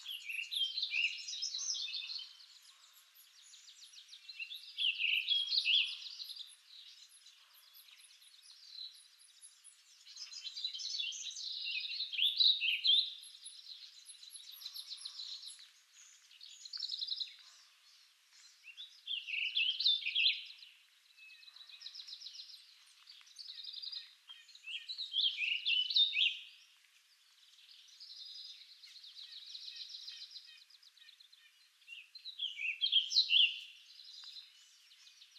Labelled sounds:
Warbling Vireo (Vireo gilvus)
- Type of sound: song